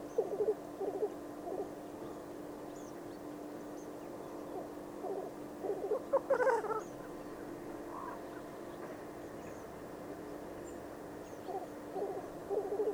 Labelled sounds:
Black Grouse (Lyrurus tetrix)
- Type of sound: song